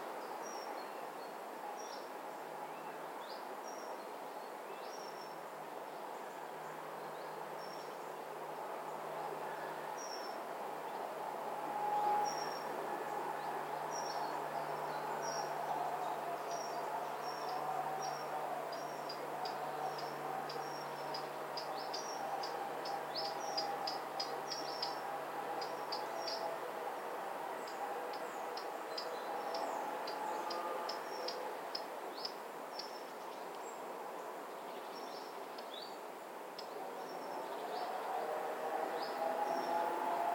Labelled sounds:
Eurasian Blackcap (Sylvia atricapilla)